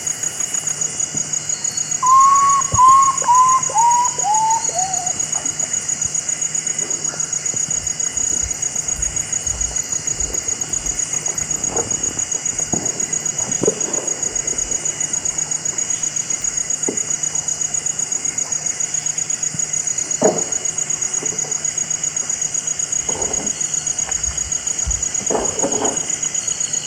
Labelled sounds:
Common Potoo (Nyctibius griseus)
- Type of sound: song